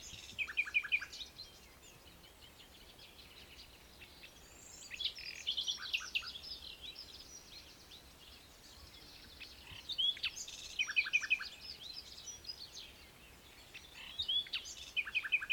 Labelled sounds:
Common Nightingale (Luscinia megarhynchos)
- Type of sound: song